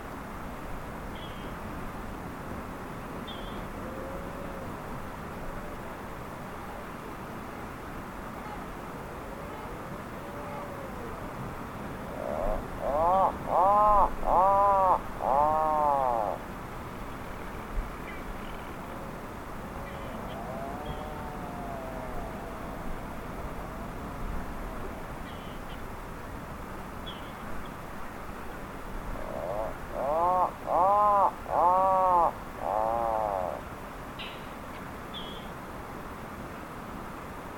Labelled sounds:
Atlantic Puffin (Fratercula arctica)
- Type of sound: call